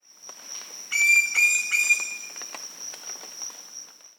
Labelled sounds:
Ringed Woodpecker (Celeus torquatus)
- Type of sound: song
- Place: Porto Alegre camp -- Biological Dynamics of Forest Fragments Project, Brazil
- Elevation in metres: 120
- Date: 2018-07-17 06:54